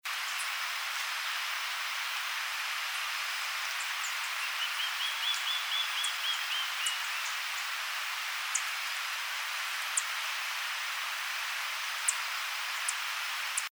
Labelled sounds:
Olivaceous Woodcreeper (Sittasomus griseicapillus)
- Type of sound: song
- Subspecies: viridis
- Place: Above San Juan de Oro, Puno, Peru
- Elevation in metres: 1300
- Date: 2007-06-12 16:30
- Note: Natural song of an unseen bird from drier upper-tropical forest mixed with second growth. Was in background of another recording, so off-mic